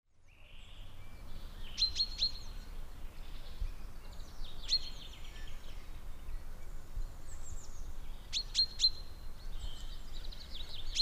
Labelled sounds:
Common Chaffinch (Fringilla coelebs)
- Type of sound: call
- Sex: male
- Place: Białowieża, Podlaskie Voivodeship, Poland
- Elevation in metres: 150
- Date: 2017-03-12 09:00
- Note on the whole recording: habitat: park in urban area behaviour: male calling from ground while foraging